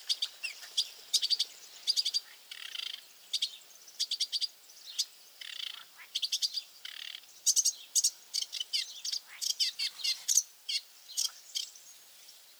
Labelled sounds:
Sedge Warbler (Acrocephalus schoenobaenus)
- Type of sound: song